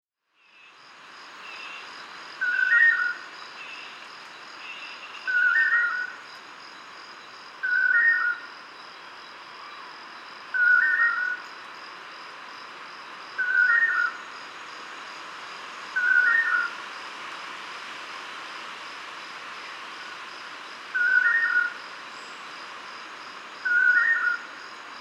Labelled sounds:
Long-tailed Manakin (Chiroxiphia linearis)
- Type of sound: call
- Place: Las Heliconias Lodge, Alajuela, Costa Rica
- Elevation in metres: 800
- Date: 2010-03-25 14:45